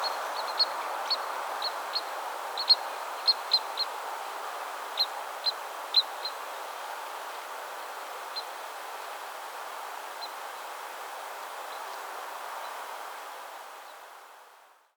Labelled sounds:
Red Crossbill (Loxia curvirostra)
- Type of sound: flight call
- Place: Vuosaari, Helsinki, Uusimaa, Finland
- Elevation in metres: 40
- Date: 2021-10-17 09:30
- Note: Flight call type N8